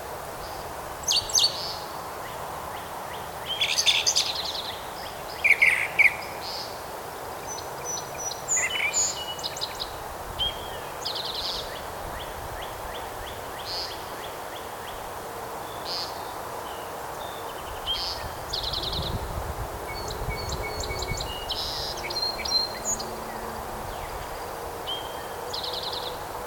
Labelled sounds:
Brown Thrasher (Toxostoma rufum)
- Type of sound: song